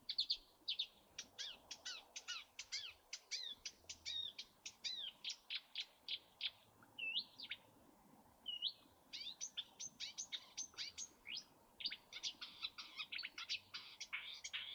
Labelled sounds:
Marsh Warbler (Acrocephalus palustris)
- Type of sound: song